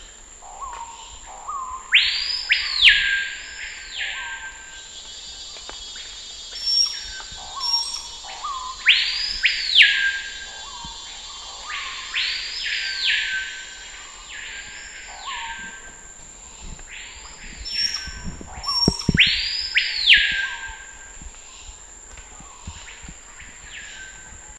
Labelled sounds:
Screaming Piha (Lipaugus vociferans)
- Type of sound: song